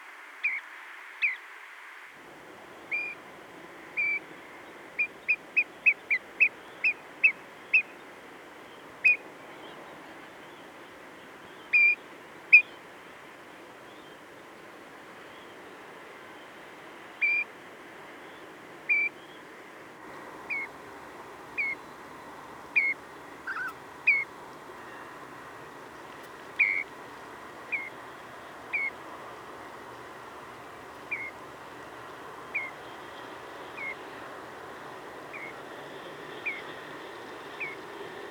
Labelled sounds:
Eurasian Dotterel (Charadrius morinellus)